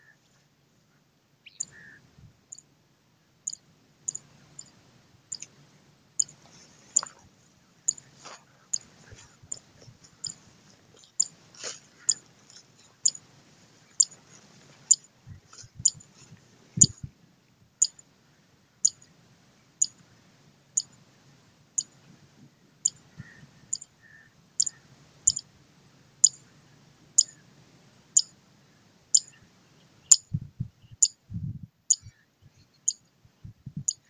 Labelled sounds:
Zitting Cisticola (Cisticola juncidis)
- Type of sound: alarm call
- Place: Bani Gala, Islamabad, Islamabad Capital Territory, Pakistan
- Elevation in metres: 550
- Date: 2013-07-27 09:30